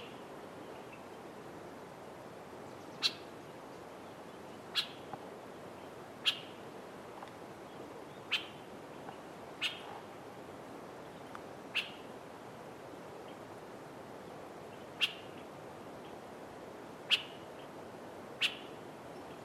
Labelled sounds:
Southern Tchagra (Tchagra tchagra)
- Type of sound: alarm call